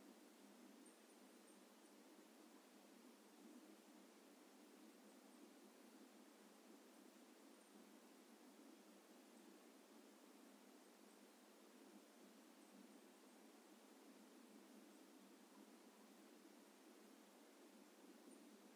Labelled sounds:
Goldcrest (Regulus regulus)